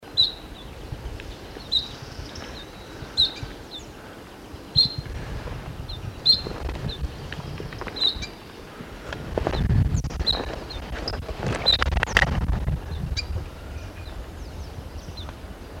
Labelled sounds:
Orange-banded Flycatcher (Nephelomyias lintoni)
- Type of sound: dawn song
- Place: Zamora-Chinchipe: Reserva Tapichalaca, Ecuador
- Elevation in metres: 2450
- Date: 2003-01-05 06:40